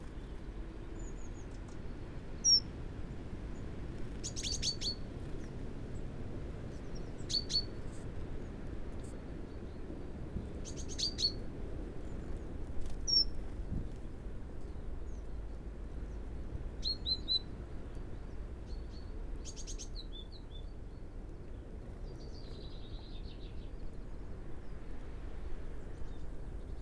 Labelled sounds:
Great Tit (Parus major)
- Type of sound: call
- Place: Ryedale District (near West Lutton), North Yorkshire, England, United Kingdom
- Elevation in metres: 90
- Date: 2015-02-18 08:06
- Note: Great tit call ... not filtered ... parabolic ... high pitched call at 0:02 ... and 0:13 ... ish